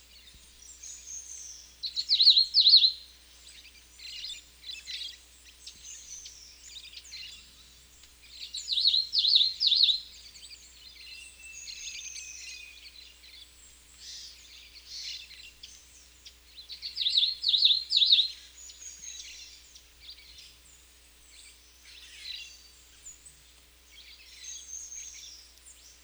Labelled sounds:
Rufous-crowned Greenlet (Hylophilus poicilotis)
- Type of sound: song